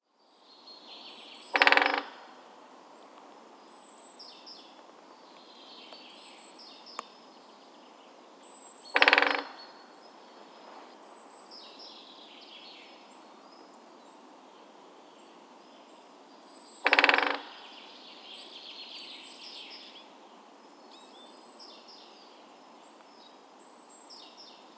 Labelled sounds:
Great Spotted Woodpecker (Dendrocopos major)
- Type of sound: drumming
- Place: Riesewohld, Dithmarschen, Schleswig-Holstein, Germany
- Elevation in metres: 45
- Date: 2012-03-18
- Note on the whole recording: In mixed dedicous forest